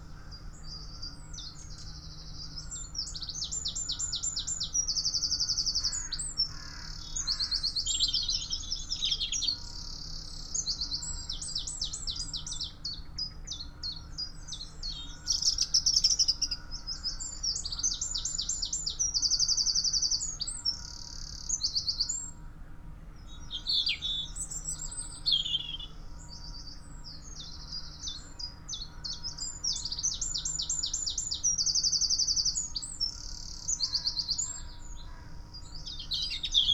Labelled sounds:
Eurasian Wren (Troglodytes troglodytes)
- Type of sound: song